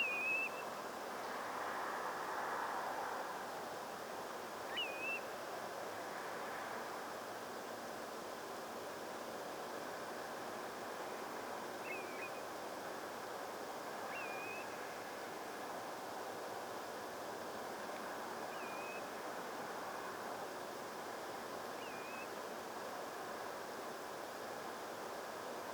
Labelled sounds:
Grey Plover (Pluvialis squatarola)
- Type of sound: nocturnal flight call